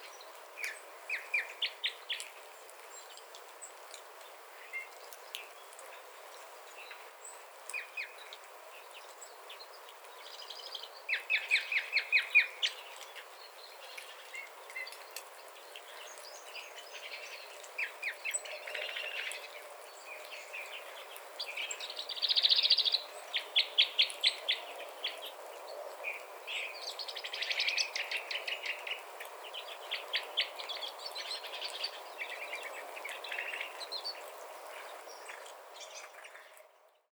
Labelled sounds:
Two-barred Crossbill (Loxia leucoptera)
- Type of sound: song